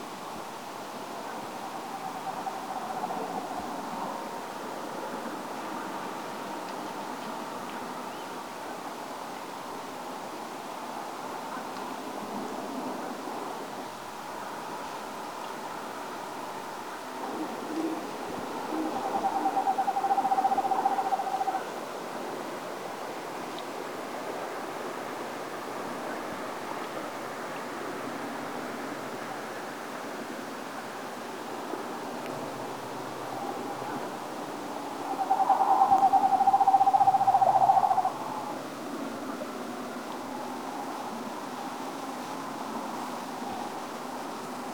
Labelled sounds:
Eastern Screech Owl (Megascops asio)
- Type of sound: song
- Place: Orion charter Township, Oakland County, Michigan, United States
- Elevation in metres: 280
- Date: 2015-10-22 22:00
- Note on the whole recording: Bird was in a deciduous forest near a lake. Recording was made on a bright full moon night